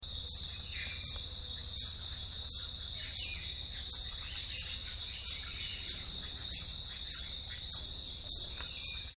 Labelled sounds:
Yellow-browed Tody-Flycatcher (Todirostrum chrysocrotaphum)
- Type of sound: song
- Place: Lago Sandoval, Madre de Dios, Peru
- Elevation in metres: 200
- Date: 2014-10-25 08:00